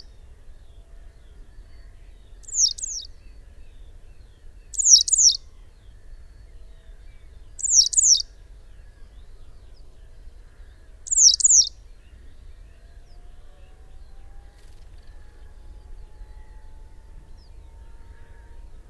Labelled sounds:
Western Yellow Wagtail (Motacilla flava)